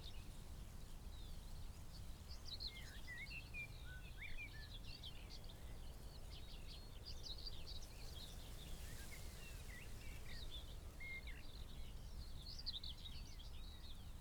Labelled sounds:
Common Whitethroat (Curruca communis)
- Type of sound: song